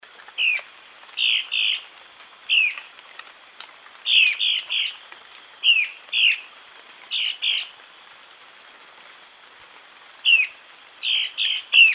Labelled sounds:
Parker's Antbird (Cercomacroides parkeri)
- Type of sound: call
- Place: RNA Reinita Cielo Azul, Colombia
- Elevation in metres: 1800
- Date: 2014-02-25